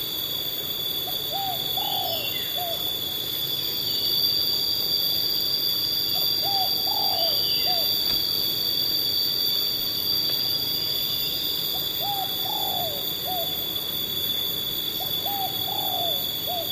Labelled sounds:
Spotted Dove (Spilopelia chinensis)
- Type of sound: song
- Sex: male
- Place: Carita, Kabupaten Pandeglang, Banten, Indonesia
- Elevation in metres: 10
- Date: 2015-05-17 10:00